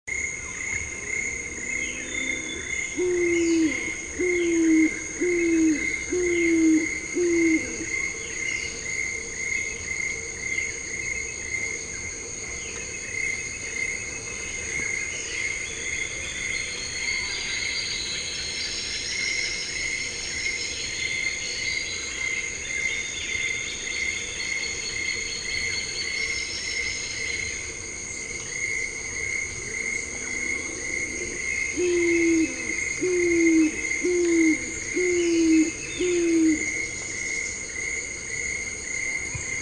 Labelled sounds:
Afep Pigeon (Columba unicincta)
- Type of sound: song
- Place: New Eddubiase Forest South entrance, Ghana
- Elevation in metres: 195
- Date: 2016-01-16 08:16
- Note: Single bird high up in a Cecropia-type tree, at 250 m distance